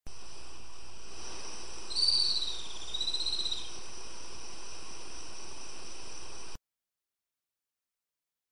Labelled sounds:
Orange-crested Manakin (Heterocercus aurantiivertex)
- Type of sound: song
- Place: Allpahuayo-Mishana Reserve, Loreto, Peru
- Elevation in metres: 100